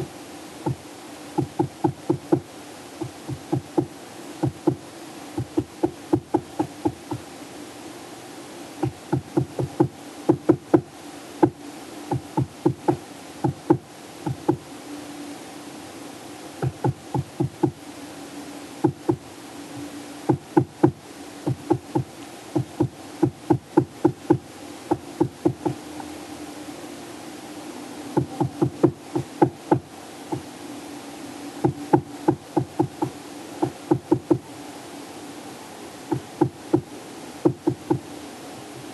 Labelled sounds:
Black Woodpecker (Dryocopus martius)
- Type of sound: drumming